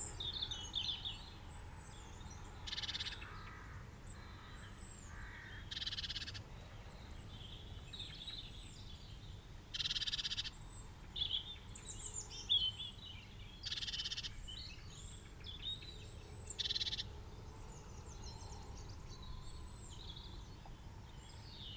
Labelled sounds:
Great Tit (Parus major)
- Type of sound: call
- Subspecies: newtoni
- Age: adult
- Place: Ryedale District, (near Helperthorpe), North Yorkshire, England, United Kingdom
- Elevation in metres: 80
- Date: 2020-01-25 07:52
- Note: Great tit call ... Rode lavaliers to LS 14 ... not filtered ... background noise ... lavs clipped to twigs ... taken from extended recording